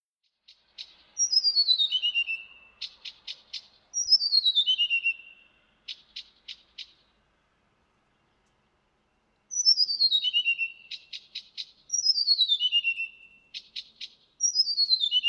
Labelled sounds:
Blyth's Reed Warbler (Acrocephalus dumetorum)
- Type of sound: song
- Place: Ängsbacka, Umeå Municipality, Västerbottens län, Sweden
- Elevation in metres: 0
- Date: 2018-06-21 22:00
- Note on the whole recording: Edited version of XX421766